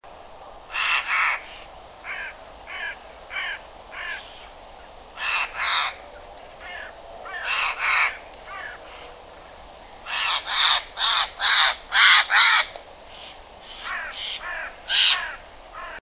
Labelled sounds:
Eurasian Jay (Garrulus glandarius)
- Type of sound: alarm call, call
- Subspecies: glandarius
- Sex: female, male
- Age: adult
- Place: Middle Vistula, Łomianki, Warsaw, Poland
- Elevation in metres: 80
- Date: 2021-02-21 16:00